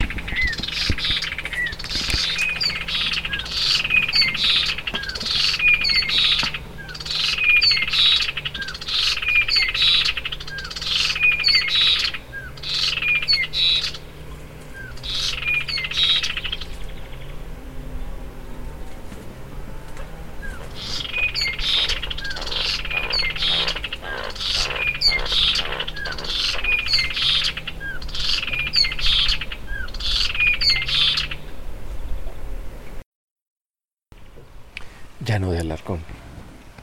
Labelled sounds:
Apolinar's Wren (Cistothorus apolinari)
- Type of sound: song
- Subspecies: apolinari
- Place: Vereda Llano de Alarcón, Cuítiva, Lago de Tota (5.590, -72.919) - Cuitiva, Boyacá, Colombia
- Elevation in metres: 3015
- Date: 2020-03-14 10:30